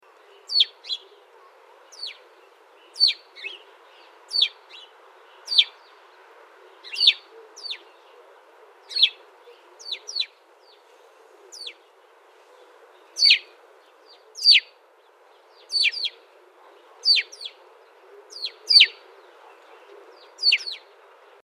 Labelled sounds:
House Sparrow (Passer domesticus)
- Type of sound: call
- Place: Bokiny, Podlaskie Voivodeship, Poland
- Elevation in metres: 120
- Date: 2014-03-16 16:00
- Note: Windy weather